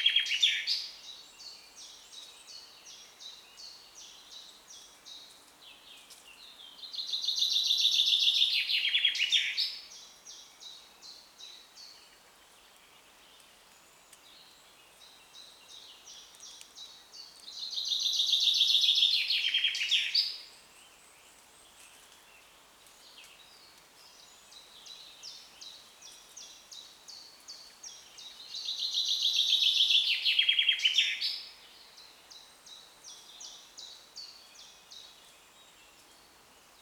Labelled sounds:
Common Chaffinch (Fringilla coelebs)
- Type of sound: song